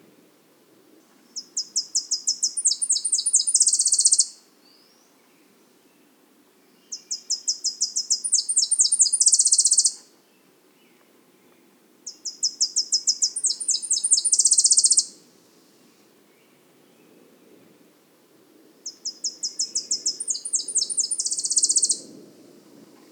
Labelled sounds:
Tennessee Warbler (Leiothlypis peregrina)
- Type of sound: song
- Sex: male
- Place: Brown-Lowery Provincial Park, Alberta, Canada
- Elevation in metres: 1300
- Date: 2017-06-19 08:12